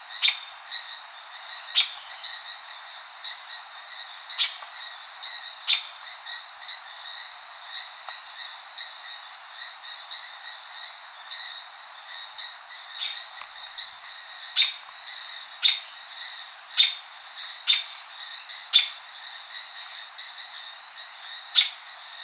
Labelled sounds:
Pale-legged Hornero (Furnarius leucopus)
- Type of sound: call